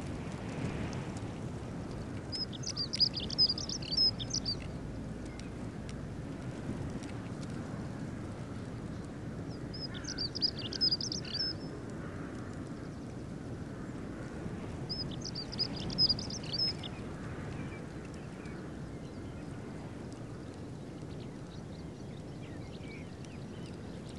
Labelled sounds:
Dunnock (Prunella modularis)